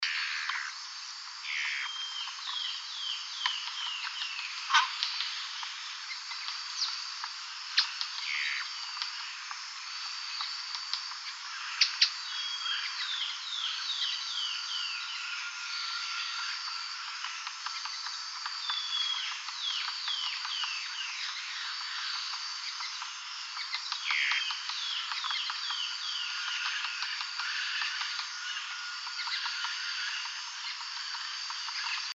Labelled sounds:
Bare-eyed Antbird (Rhegmatorhina gymnops)
- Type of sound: call, song, chrrr calls
- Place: Pousada Rio Azul, PA, Brazil
- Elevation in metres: 220
- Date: 2007-07-29 16:46